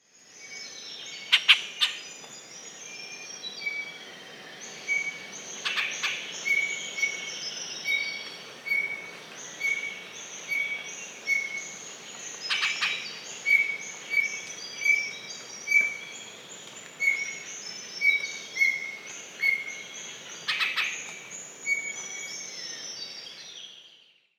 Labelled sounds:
Grey-headed Robin (Heteromyias cinereifrons)
- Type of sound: call, song
- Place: Tully Falls National Park, Queensland, Australia
- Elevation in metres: 850
- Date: 2017-01-23 08:30